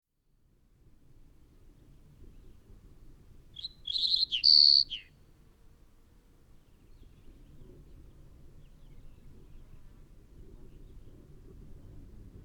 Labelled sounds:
Cinereous Bunting (Emberiza cineracea)
- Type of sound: song
- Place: Nemrut Dagi, Turkey
- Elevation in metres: 950
- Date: 2007-05-30 06:00